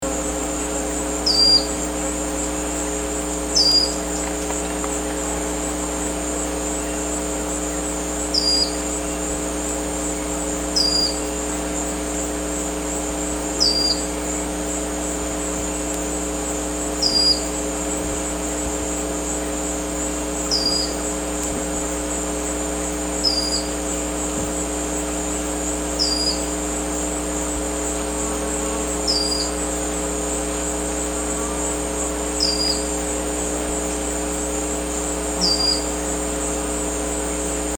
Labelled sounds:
Ochre-lored Flatbill (Tolmomyias flaviventris)
- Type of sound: song
- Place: Novo Progresso, State of Pará, Brazil
- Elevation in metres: 260
- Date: 2019-06-18 07:30